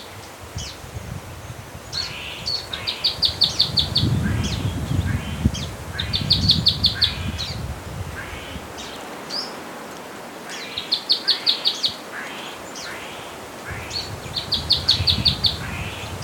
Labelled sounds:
Chaco Earthcreeper (Tarphonomus certhioides)
- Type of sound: call